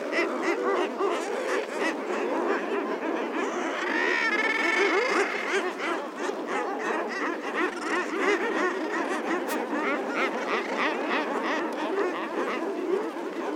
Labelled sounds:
Common Murre (Uria aalge)
- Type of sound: call